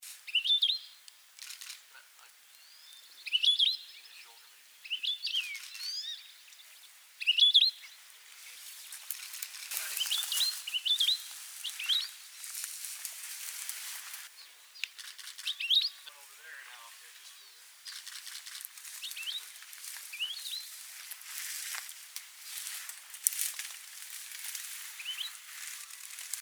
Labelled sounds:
Palila (Loxioides bailleui)
- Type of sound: call
- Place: Palila mangagement area, W slope Mauna Kea, Hawai'i (Big Island), Haw, United States
- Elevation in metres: 2000
- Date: 2014-04-11 13:30